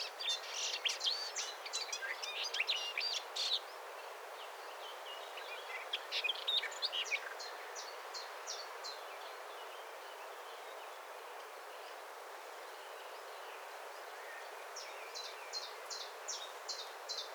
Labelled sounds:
Garden Warbler (Sylvia borin)
- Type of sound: song